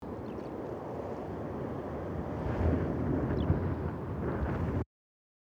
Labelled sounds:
Eurasian Skylark (Alauda arvensis)
- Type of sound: flight call
- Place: De Kerf (near Schoorl), Bergen, Noord-Holland, Netherlands
- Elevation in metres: 0
- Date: 2020-11-04 10:00